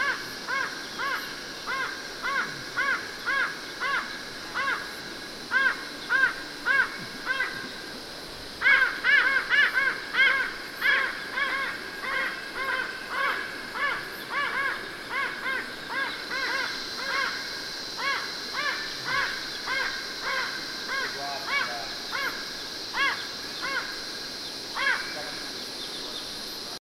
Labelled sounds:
White-billed Crow (Corvus woodfordi)
- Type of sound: call